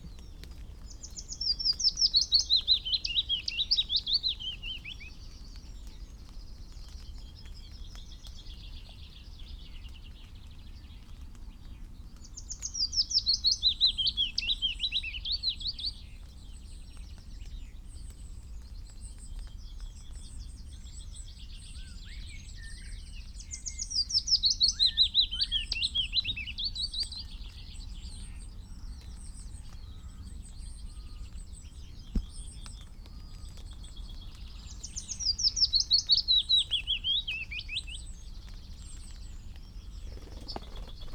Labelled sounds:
Willow Warbler (Phylloscopus trochilus)
- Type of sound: song